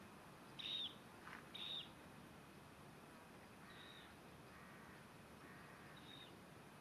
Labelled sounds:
Dunlin (Calidris alpina)
- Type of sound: flight call
- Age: juvenile
- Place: Sablons, Isère, Auvergne-Rhône-Alpes, France
- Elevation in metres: 130
- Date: 2021-09-04 10:00